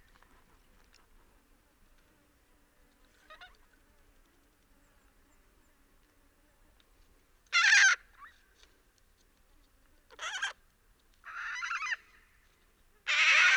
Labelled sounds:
Major Mitchell's Cockatoo (Lophochroa leadbeateri)
- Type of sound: call